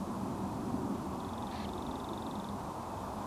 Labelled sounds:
Common Snipe (Gallinago gallinago)
- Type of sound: nocturnal flight call
- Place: Étiolles, Essonne, Île-de-France, France
- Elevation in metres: 80
- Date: 2020-08-14 22:38